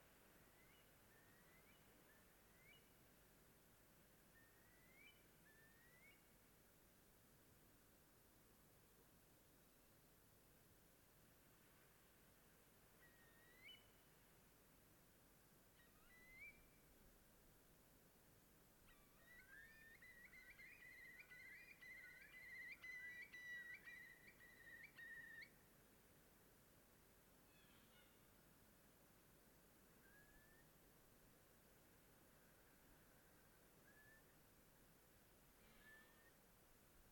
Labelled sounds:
Eurasian Curlew (Numenius arquata)
- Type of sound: call
- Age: adult
- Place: Kinloch, Isle of Rum, Scotland, United Kingdom
- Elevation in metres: 10
- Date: 2021-03-19 05:06
- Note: Dawn calls and bubbling call